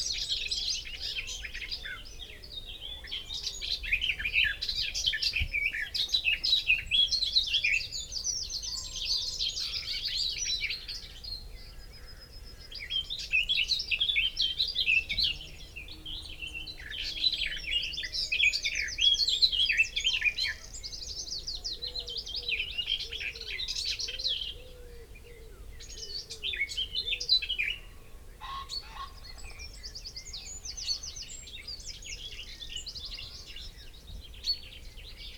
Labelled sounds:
Garden Warbler (Sylvia borin)
- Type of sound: song